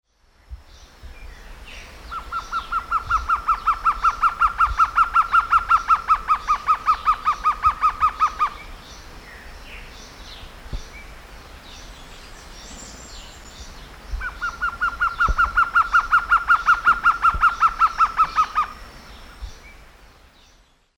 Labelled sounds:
Gartered Trogon (Trogon caligatus)
- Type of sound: song
- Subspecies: concinnus
- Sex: male
- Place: El Oro: below Guaiquichuma, Ecuador
- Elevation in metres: 750